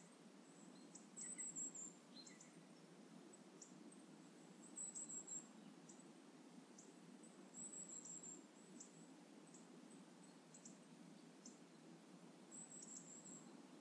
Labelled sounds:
Goldcrest (Regulus regulus)
- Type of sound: call